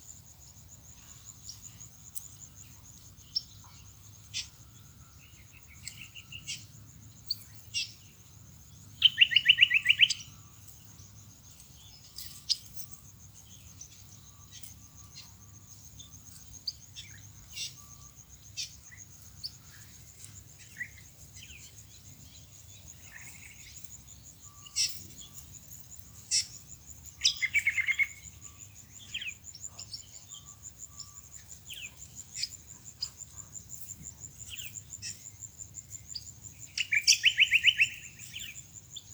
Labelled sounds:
Brown Honeyeater (Lichmera indistincta)